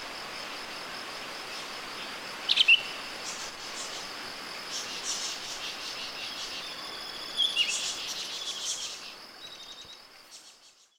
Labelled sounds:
Striated Bulbul (Alcurus striatus)
- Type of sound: song